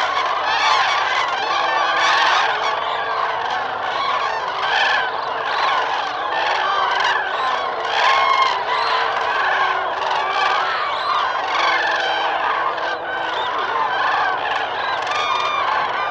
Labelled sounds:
Common Crane (Grus grus)
- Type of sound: call